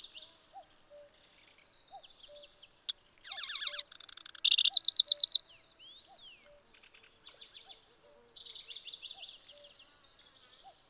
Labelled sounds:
Pallas's Grasshopper Warbler (Helopsaltes certhiola)
- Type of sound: song